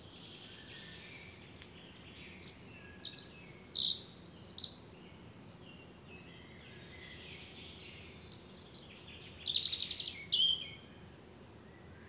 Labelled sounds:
European Robin (Erithacus rubecula)
- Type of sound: song